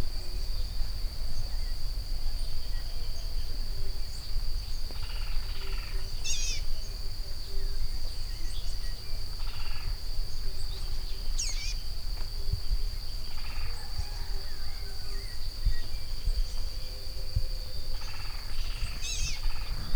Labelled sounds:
Bay-headed Tanager (Tangara gyrola)
- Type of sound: call
- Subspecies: nupera
- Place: Distrito Metropolitano de Quito, Pichincha, Parroquia Nanegalito, Nueva Granada, Hacienda Los Yumbos, Ecuador
- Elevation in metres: 1600
- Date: 2023-11-11 06:18